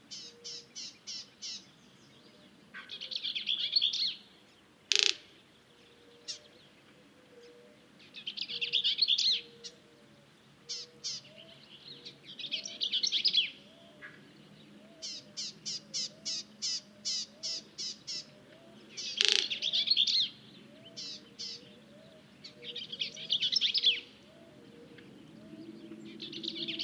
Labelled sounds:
Greater Roadrunner (Geococcyx californianus)
- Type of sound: bill rattle